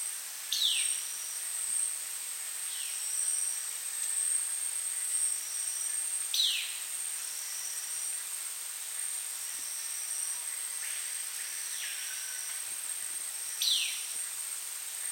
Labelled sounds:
Golden-headed Manakin (Ceratopipra erythrocephala)